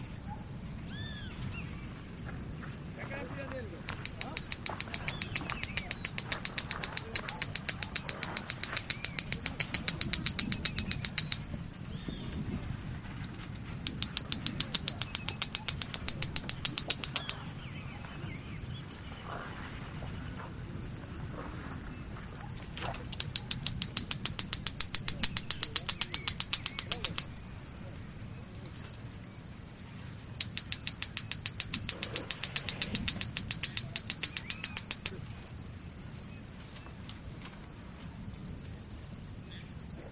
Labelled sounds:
Wren-like Rushbird (Phleocryptes melanops)
- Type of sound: beak sound